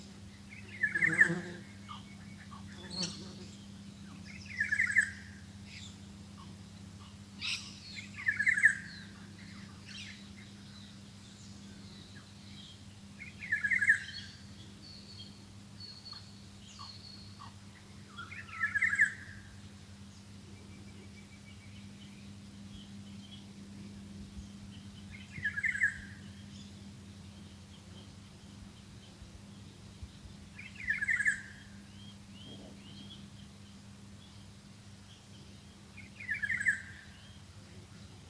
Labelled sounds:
Olive-backed Oriole (Oriolus sagittatus)
- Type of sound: song
- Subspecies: affinis
- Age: adult
- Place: Pine Creek Wastewater Treatment Plant, Victoria Daly Region, Northern Territory, Australia
- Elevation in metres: 200
- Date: 2022-09-18 07:26